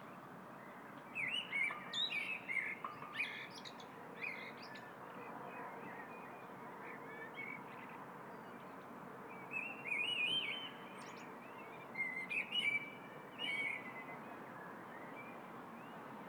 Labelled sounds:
Common Blackbird (Turdus merula)
- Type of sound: song